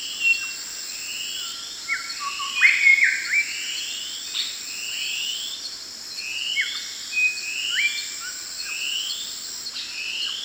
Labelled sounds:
Grey Whistler (Pachycephala simplex)
- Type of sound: song